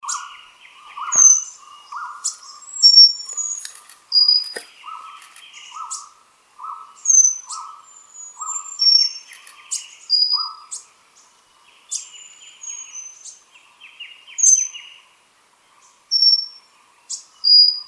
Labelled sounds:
Pygmy Cupwing (Pnoepyga pusilla)
- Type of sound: song
- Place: Doi Inthanon National Park, Km 34.5 Trail, Thailand
- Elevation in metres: 1600
- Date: 2024-01-22 08:00